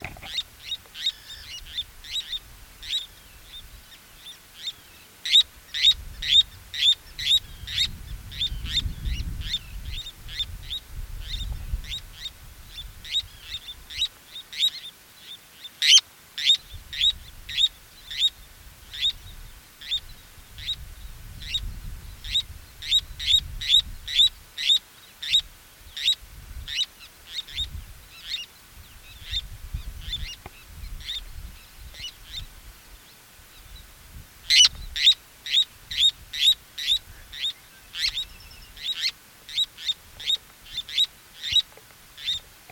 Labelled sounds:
Least Tern (Sternula antillarum)
- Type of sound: call
- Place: Sandy Hook, Monmouth Co., NJ, United States
- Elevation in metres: 0
- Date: 2020-06-05 08:00
- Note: Beach, Breeding Grounds, Birds Dive Bombing Me